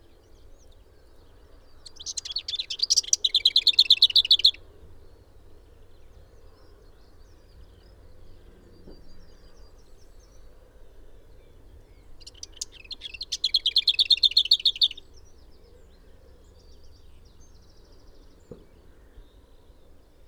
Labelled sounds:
Lesser Whitethroat (Curruca curruca)
- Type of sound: song